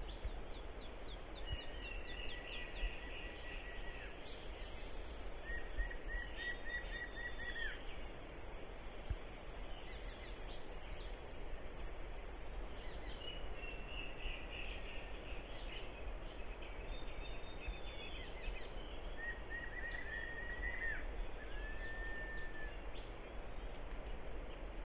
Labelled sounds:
Plain-winged Antshrike (Thamnophilus schistaceus)
- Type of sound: song